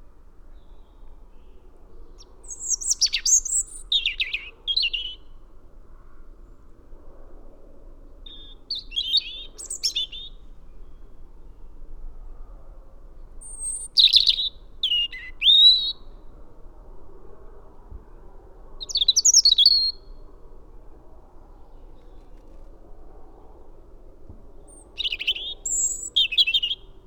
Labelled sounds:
European Robin (Erithacus rubecula)
- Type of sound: song